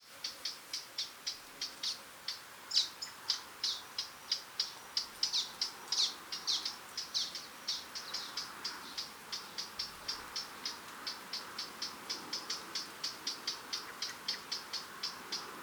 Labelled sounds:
Eurasian Blackcap (Sylvia atricapilla)
- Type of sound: call, song
- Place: Santiago (near Tavira), Tavira, Faro, Portugal
- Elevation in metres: 10
- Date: 2019-09-27 10:06